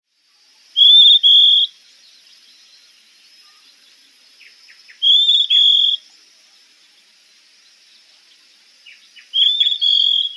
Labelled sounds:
Grey Tit-Flycatcher (Myioparus plumbeus)
- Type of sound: call, song
- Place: Bushwillow Estate, Vaalkop Dam Nature Reserve, near Beestekraal, North West, South Africa
- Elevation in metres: 1000
- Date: 2015-12-23 13:30
- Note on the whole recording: The dreary tree-troo calls are typical of this species, but this clip also includes a seldom-heard excited song-like warbling phrase. This is presumably a courtship song, as there was a second bird not far off